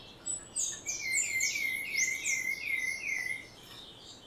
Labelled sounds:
Rufous-browed Peppershrike (Cyclarhis gujanensis)
- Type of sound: call
- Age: adult
- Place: São Sebastião, Praia da Juréia São Paulo-SP Brasil, Brazil
- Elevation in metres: 10
- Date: 2022-09-26 7:18
- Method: in the hand